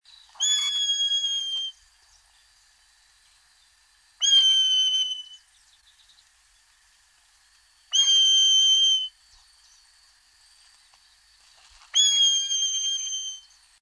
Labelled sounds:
Harris's Hawk (Parabuteo unicinctus)
- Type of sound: call
- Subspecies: unicinctus
- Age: juvenile
- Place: Ana Zumaran, General San Martin, Córdoba, Argentina
- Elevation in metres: 180
- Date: 1984-11-11 17:00
- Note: The brothers Salvador (Sergio and Lucio) were studying the breeding biology and diet of the hawks in an open marshy area with native thorny trees. This cut shows calls of chicks attended by one adult. The species was uncommon at that time, now Harris hawks have expanded even to cities. For instance, one family nested in 2017 in the Botanical Garden of Buenos Aires